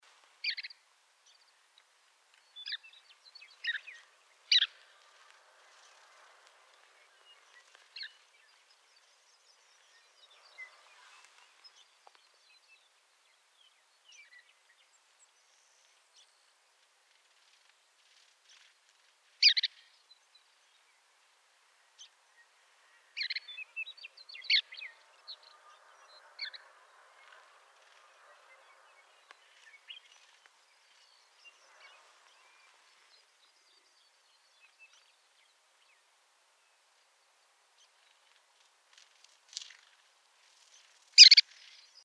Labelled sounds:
Chestnut-collared Longspur (Calcarius ornatus)
- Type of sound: flight call
- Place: Bowdoin National Wildlife Refuge, Phillips Co., Montana, United States
- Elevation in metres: 700
- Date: 2014-06-06 08:29
- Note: a very good flight call is at the end at 0:41; continued (2nd recording) male, two females in low, pursuing flight, calling in some interaction